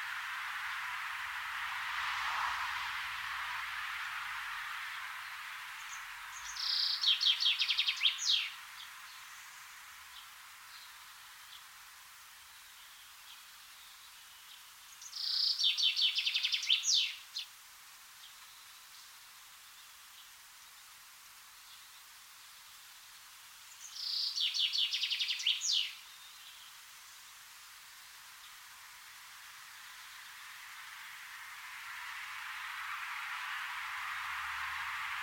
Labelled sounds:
Common Chaffinch (Fringilla coelebs)
- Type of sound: song